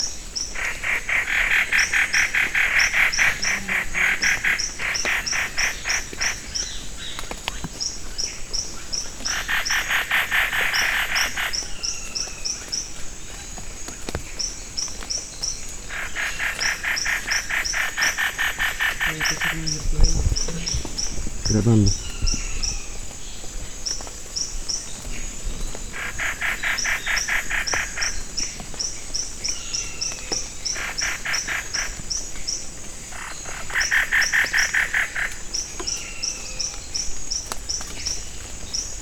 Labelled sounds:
Great Antshrike (Taraba major)
- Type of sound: song
- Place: Peru
- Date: 2007-11-28
- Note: track T1600